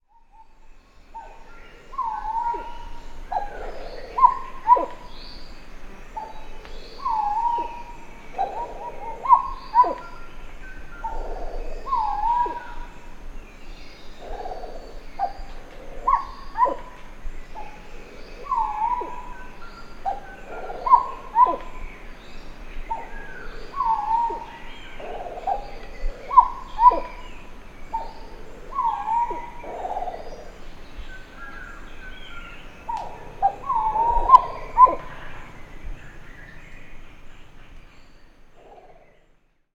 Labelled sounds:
Coral-billed Ground Cuckoo (Carpococcyx renauldi)
- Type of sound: song
- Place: Khao Yai, Thailand
- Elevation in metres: 500